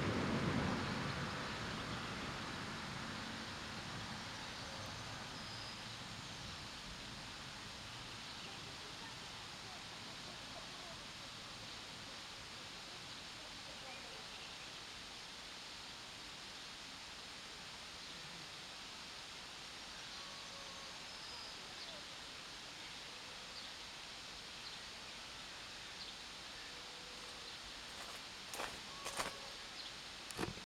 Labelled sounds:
Common Cuckoo (Cuculus canorus)
- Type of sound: song